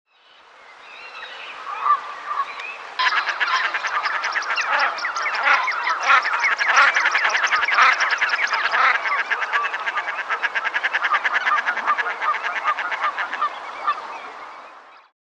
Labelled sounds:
Common Shelduck (Tadorna tadorna)
- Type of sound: call
- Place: Laarne, East Flanders, Flemish Region, Belgium
- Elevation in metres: 10
- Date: 2007-04-13 16:00